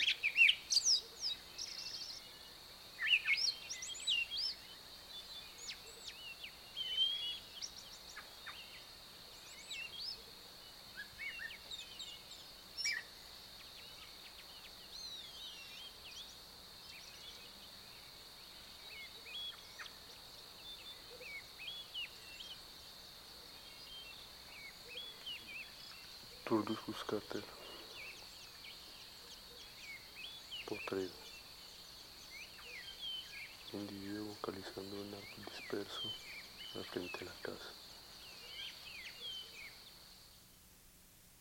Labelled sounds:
Great Thrush (Turdus fuscater)
- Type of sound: song